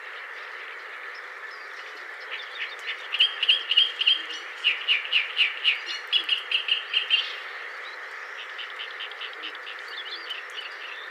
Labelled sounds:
Great Reed Warbler (Acrocephalus arundinaceus)
- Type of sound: song
- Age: adult
- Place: Parc Natural El Fondo d'Elx-Crevillent, Spain
- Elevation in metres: 0
- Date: 2023-04-12 09:00
- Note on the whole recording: reed beds and islets